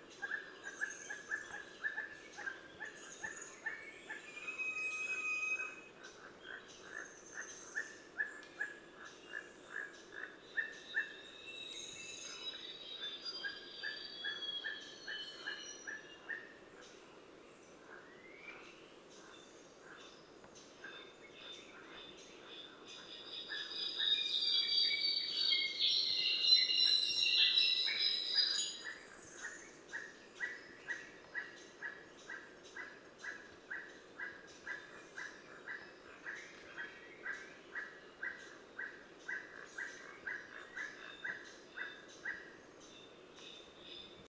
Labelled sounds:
Emerald Toucanet (Aulacorhynchus prasinus)
- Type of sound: call